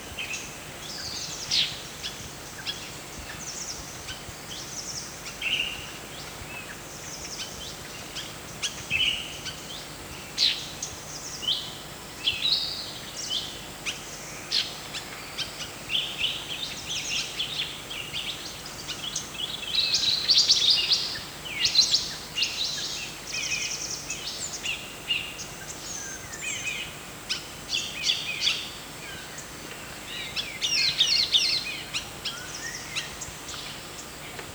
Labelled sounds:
Sultan Tit (Melanochlora sultanea)
- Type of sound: call
- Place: Base of Old road to Fraser's Hill. The Gap, Pahang, Malaysia
- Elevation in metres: 900
- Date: 1982-10-27 08:00